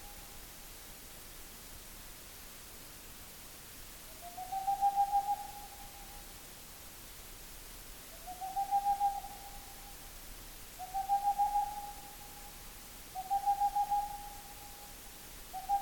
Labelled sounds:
Boreal Owl (Aegolius funereus)
- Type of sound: song